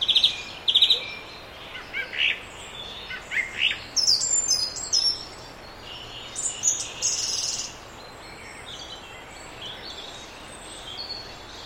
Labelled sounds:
Song Thrush (Turdus philomelos)
- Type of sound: song